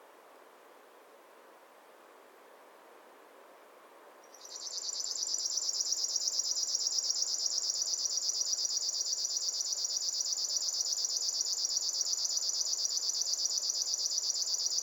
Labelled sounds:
River Warbler (Locustella fluviatilis)
- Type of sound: song
- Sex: male
- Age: adult
- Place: Gmina Podegrodzie (near Podrzecze), nowosądecki, Małopolskie, Poland
- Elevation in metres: 300
- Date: 2022-05-20 19:30